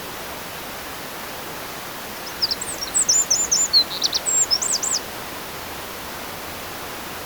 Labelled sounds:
Eurasian Wren (Troglodytes troglodytes)
- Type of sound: song
- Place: Estaca de Bares, A Coruña, Galicia, Spain
- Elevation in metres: 30
- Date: 2020-10-12 12:00